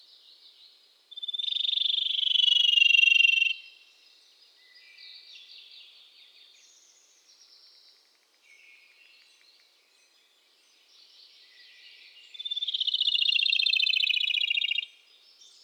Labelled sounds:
Rufous-tailed Robin (Larvivora sibilans)
- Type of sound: song
- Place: Road to Teplie Ozera, Irkutsk Oblast, Russian Federation
- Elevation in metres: 480
- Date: 2019-06-20 05:00